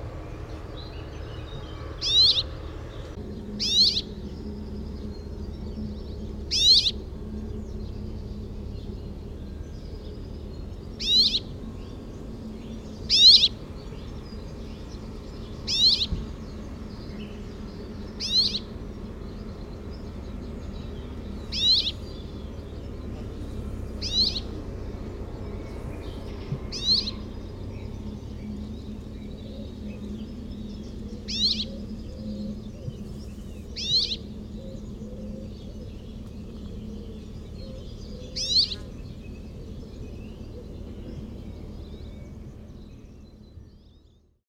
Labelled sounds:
Rock Sparrow (Petronia petronia)
- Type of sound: call